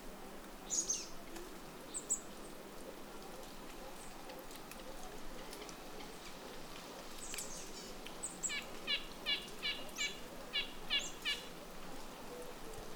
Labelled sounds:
Chestnut-backed Chickadee (Poecile rufescens)
- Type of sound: call